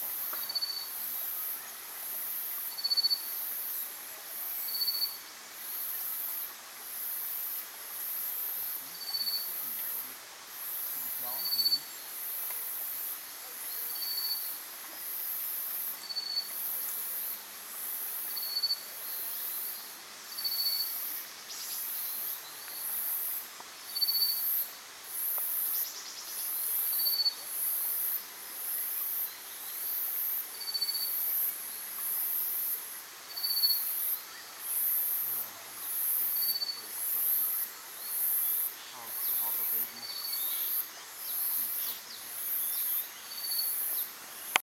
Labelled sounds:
Rufous-faced Warbler (Abroscopus albogularis)
- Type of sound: song